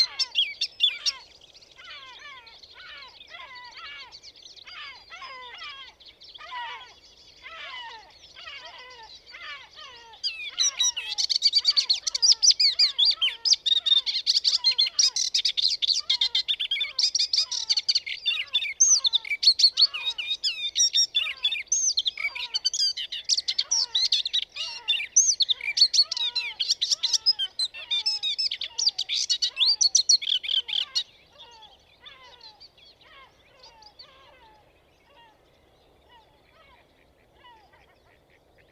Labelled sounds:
Moustached Warbler (Acrocephalus melanopogon)
- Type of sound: song